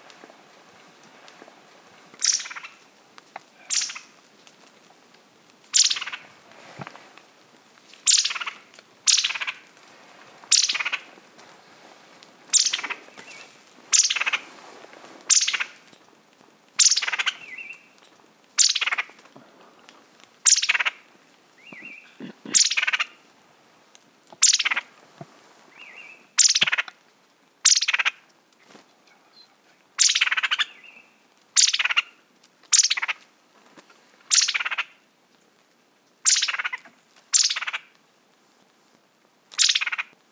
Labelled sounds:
White-whiskered Laughingthrush (Trochalopteron morrisonianum)